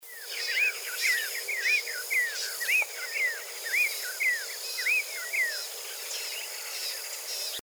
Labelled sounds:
Yellow-tailed Oriole (Icterus mesomelas)
- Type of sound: duet, song
- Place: Near Jardin Botanico S of Puerto Morelos, Quintana Roo, Mexico
- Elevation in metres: 20
- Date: 1999-11-26 06:40
- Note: Song duet (?). Natural vocalizations. Low stature humid Yucatan forest. I am not 100% positive about the identification of these vocalizations, so if anyone can correct me on this, I'd appreciate it (birds probably not seen, at least not noted as seen in my verbal annotations)